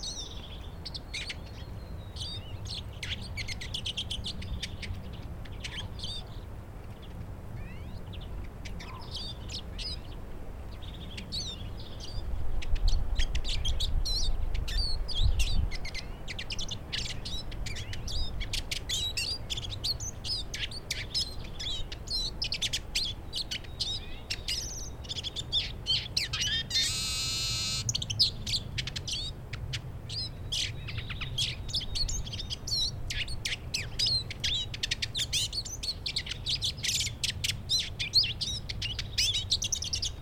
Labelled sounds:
Eurasian Siskin (Spinus spinus)